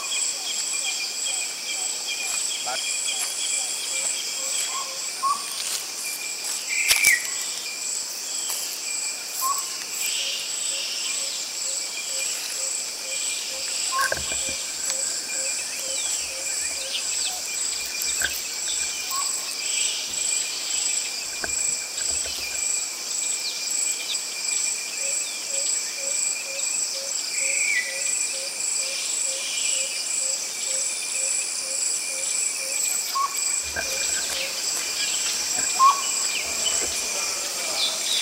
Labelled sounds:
Black-winged Oriole (Oriolus nigripennis)